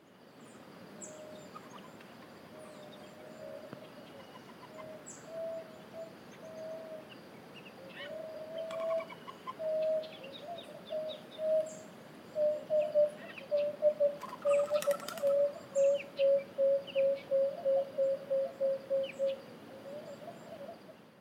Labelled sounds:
Black-billed Wood Dove (Turtur abyssinicus)
- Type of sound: song
- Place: Lompoul, Louga Region, Senegal
- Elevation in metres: 20
- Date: 2019-12-01 07:30